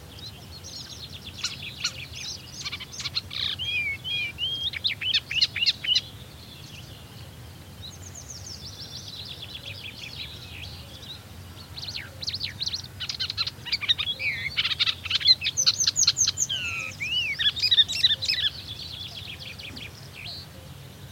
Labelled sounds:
Icterine Warbler (Hippolais icterina)
- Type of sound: song
- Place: Arrondissement Antwerpen (near Kalmthout), Antwerp, Flanders, Belgium
- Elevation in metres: 20
- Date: 2022-05-21 10:00